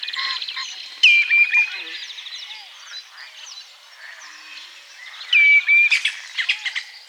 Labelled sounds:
Common Redshank (Tringa totanus)
- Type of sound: flight call
- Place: Rogliano, Haute-Corse, Corse, France
- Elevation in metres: 0
- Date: 2019-04-12 07:00